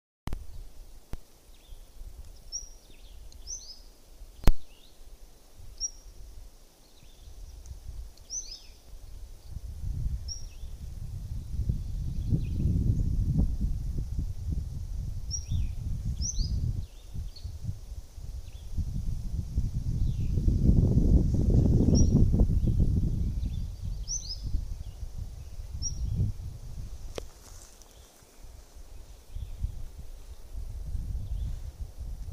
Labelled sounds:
Pacific-slope Flycatcher (Empidonax difficilis)
- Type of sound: song
- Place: Fremont National Forest (near Lakeview), Lake County, Oregon, United States
- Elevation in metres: 1600
- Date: 2014-06-07 14:22
- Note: This is intermediate between Pacific-Slope Flycatcher (Empidonax difficilis) and Cordilleran Flycatcher (Empidonax occidentalis). There is considerable confusion locally as to the identities of many east-of-the-Cascades "Western" flycatchers, such as this, where neither parent species is found in a pure form. This recording is the audio track extracted from video, recorded on a Samsung Galaxy S4 phone. It is otherwise unedited. Edit: Thanks for the informative comments, Andrew! I decided to list this under Pacific-Slope Flycatcher so that it may be found in search results, though as Andrew Rush points out, it is very likely genetically admixed and intermediate in song between Pacific-Slope and Cordilleran flycatchers